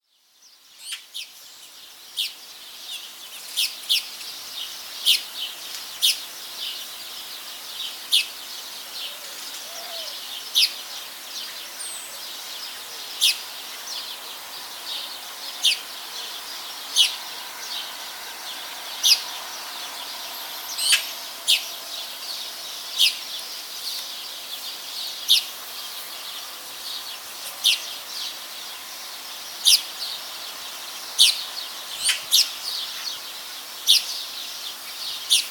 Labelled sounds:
Eurasian Magpie (Pica pica)
- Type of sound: call
- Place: Fanusa, Siracusa, Sicilia, Italy
- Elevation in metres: 10
- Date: 2019-05-19 06:30